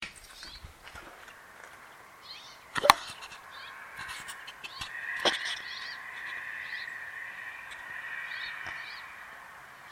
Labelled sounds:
Brambling (Fringilla montifringilla)
- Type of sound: call
- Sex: female, male
- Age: adult
- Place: Gmina Leszno (near Grądy), Powiat warszawski zachodni, Mazowieckie, Poland
- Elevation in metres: 90
- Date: 2022-10-22 13:30
- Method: in the hand
- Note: 2 F, 1 M, feeding on garden trees and shrubs